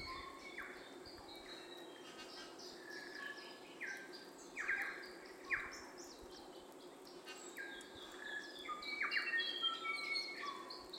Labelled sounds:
New Zealand Bellbird (Anthornis melanura)
- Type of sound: song